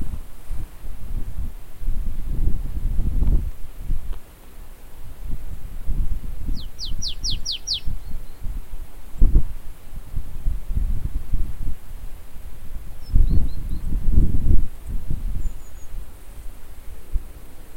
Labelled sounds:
Marsh Tit (Poecile palustris)
- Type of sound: song